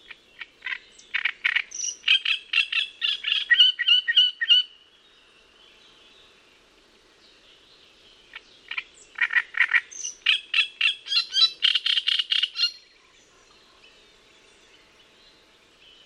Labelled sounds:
Great Reed Warbler (Acrocephalus arundinaceus)
- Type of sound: song